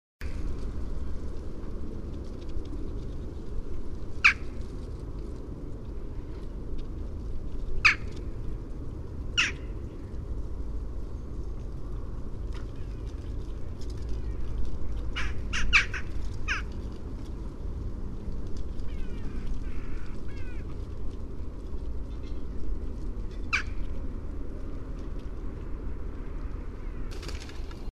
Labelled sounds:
Western Jackdaw (Coloeus monedula)
- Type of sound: call
- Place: Aas, Akershus, Norway
- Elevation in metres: 100
- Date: 2004-11-13